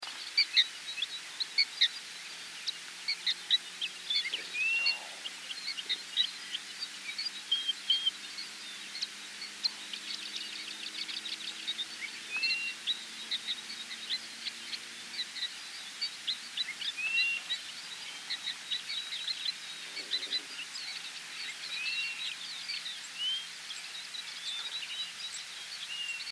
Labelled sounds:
Quailfinch (Ortygospiza atricollis)
- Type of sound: flight call
- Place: Vlaklaagte Grasslands, Bronkhorstspruit, Gauteng, South Africa
- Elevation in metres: 1400
- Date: 2016-12-31 05:30
- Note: Two birds flying over in the early morning. At first loud when directly overhead then getting softer and softer. A Melodious Lark is in the mid background, mimicking all sorts of things